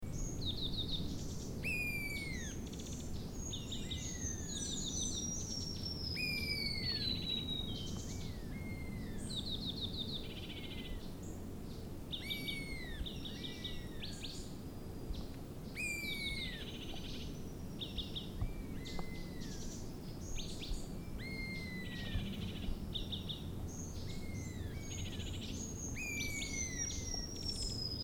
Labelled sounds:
Buff-bellied Puffbird (Notharchus swainsoni)
- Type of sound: call
- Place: Monte Alegre, Telêmaco Borba, Paraná, Brazil
- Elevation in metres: 850
- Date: 2012-07-29 09:00
- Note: FNJV 29646 - Casa da Floresta